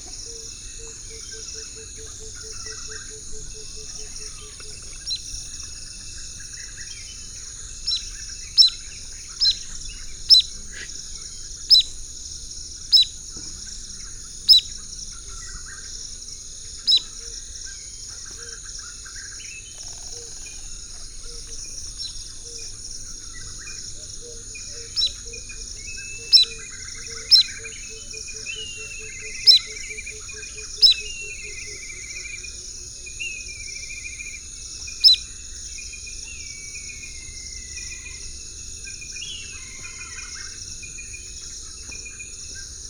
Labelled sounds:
Black Bee-eater (Merops gularis)
- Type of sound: call